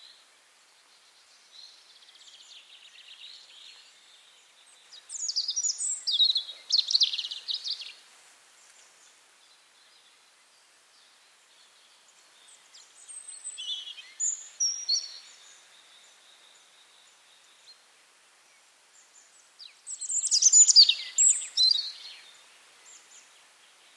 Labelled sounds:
European Robin (Erithacus rubecula)
- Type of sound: song